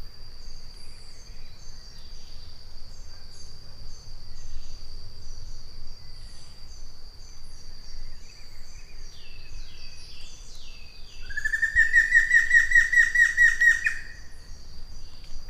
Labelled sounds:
Giant Antshrike (Batara cinerea)
- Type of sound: song